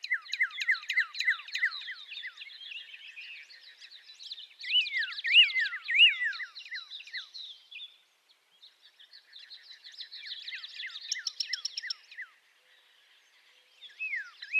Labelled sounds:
Pyrrhuloxia (Cardinalis sinuatus)
- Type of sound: song